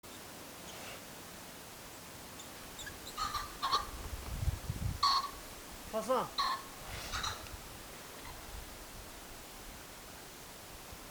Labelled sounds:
Common Pheasant (Phasianus colchicus)
- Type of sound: call
- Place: Kharabalinskiy rayon, Astrakhanskaya oblast', Russian Federation
- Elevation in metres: -20
- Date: 2016-10-15 08:00